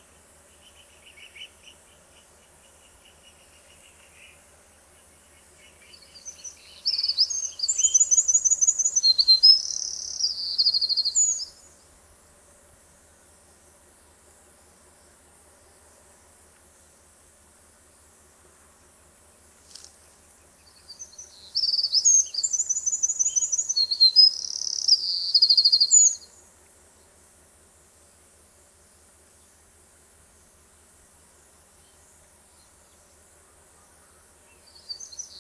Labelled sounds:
Eurasian Wren (Troglodytes troglodytes)
- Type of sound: song